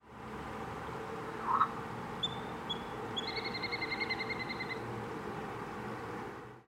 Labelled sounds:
Little Grebe (Tachybaptus ruficollis)
- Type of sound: nocturnal flight call
- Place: Montpellier, Hérault, Languedoc-Roussillon, France
- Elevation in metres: 50
- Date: 2021-03-25 23:30